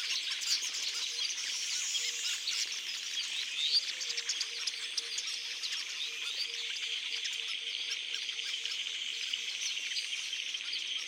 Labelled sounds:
Vieillot's Black Weaver (Ploceus nigerrimus)
- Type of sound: call